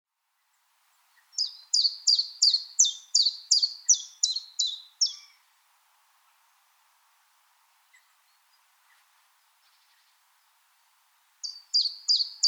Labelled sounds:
Common Chiffchaff (Phylloscopus collybita)
- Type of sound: song
- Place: Zeedennen, Meijendel, Wassenaar, ZH, Netherlands
- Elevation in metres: 4
- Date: 2014-03-24 08:00